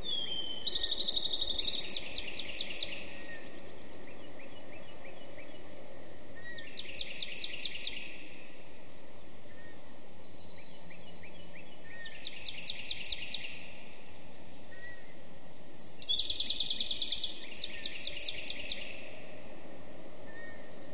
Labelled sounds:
Bachman's Sparrow (Peucaea aestivalis)
- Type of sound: song